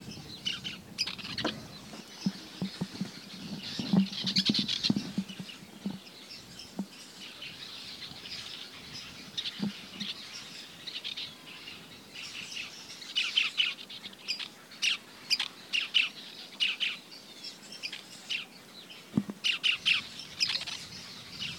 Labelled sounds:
South African Cliff Swallow (Petrochelidon spilodera)
- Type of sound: call
- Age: adult
- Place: Preezfontein stream, Jagersfontein, Free State, South Africa
- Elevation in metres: 1400
- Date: 2022-09-26 10:30